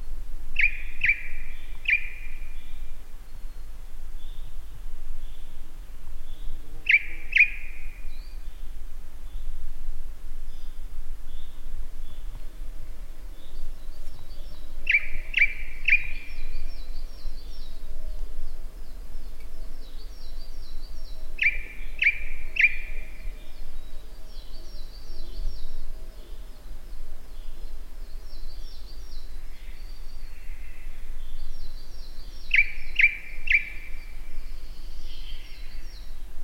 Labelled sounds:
Ring Ouzel (Turdus torquatus)
- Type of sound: song